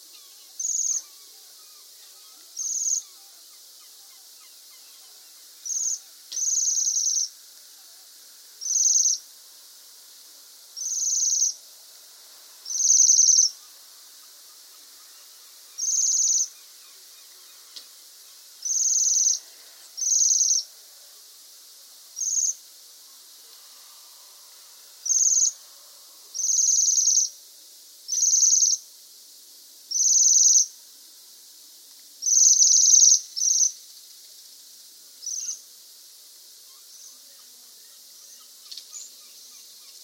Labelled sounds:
Bohemian Waxwing (Bombycilla garrulus)